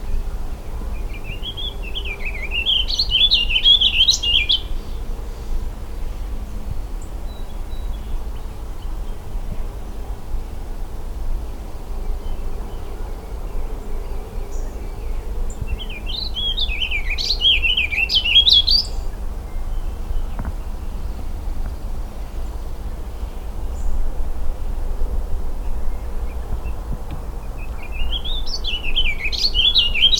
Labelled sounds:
Warbling Vireo (Vireo gilvus)
- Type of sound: song
- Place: Michigan, St. Clair County, United States
- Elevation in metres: 250
- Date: 2008-05-29